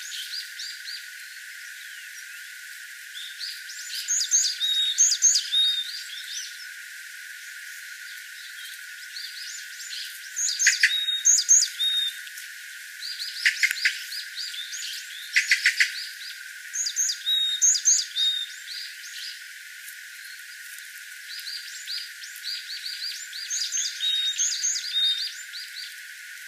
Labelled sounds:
Varied Tit (Sittiparus varius)
- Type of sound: song